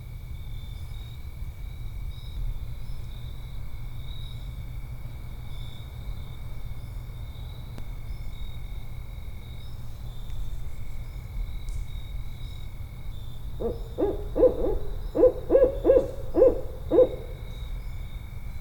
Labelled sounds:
Great Horned Owl (Bubo virginianus)
- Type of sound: call